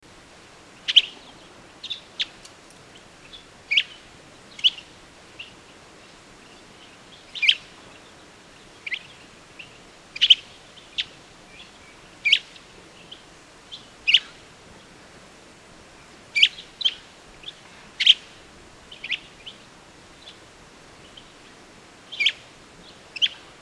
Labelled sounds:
Grey Silky-flycatcher (Ptiliogonys cinereus)
- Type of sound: call
- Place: Hwy 175 Oaxaca to Tuxtepec route, Oaxaca, Mexico
- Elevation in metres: 1700
- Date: 2013-04-03 15:50
- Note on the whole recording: natural vocalization; calls from a flock of 15 or so birds at fruiting trees along a small creek with some taller vegetation, surrounded by cutover thornscrub